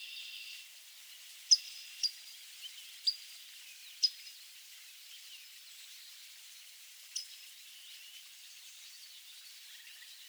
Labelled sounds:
Solitary Sandpiper (Tringa solitaria)
- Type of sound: call